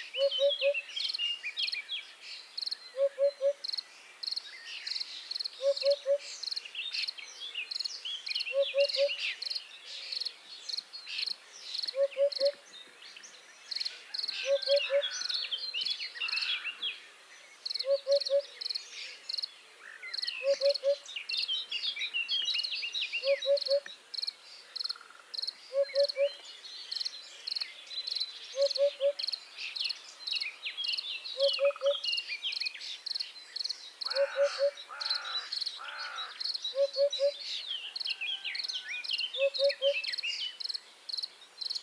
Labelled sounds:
Eurasian Hoopoe (Upupa epops)